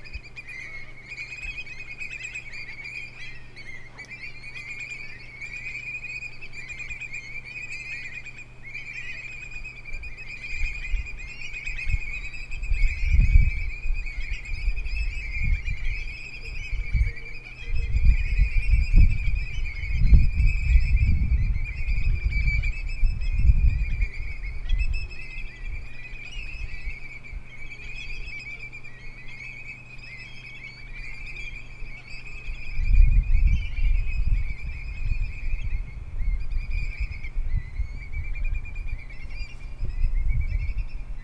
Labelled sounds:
Eurasian Whimbrel (Numenius phaeopus)
- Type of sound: flight call